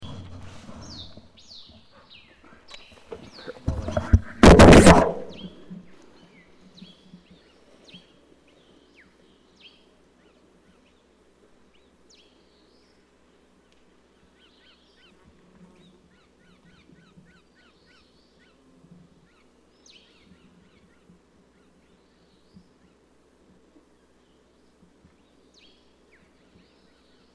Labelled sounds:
Asian Crimson-winged Finch (Rhodopechys sanguineus)
- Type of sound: call
- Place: Yakawlang, Bamiyan, Afghanistan
- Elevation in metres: 3000
- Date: 2008-06-10 11:30
- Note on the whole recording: Recording made during a survey for the Wildlife Conservation Society WCS in the prospective (and now definite) first national park of Afghanistan around Band-e Amir lakes